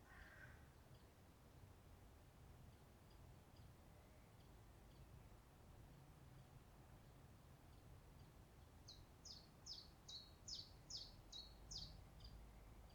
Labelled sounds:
Common Chiffchaff (Phylloscopus collybita)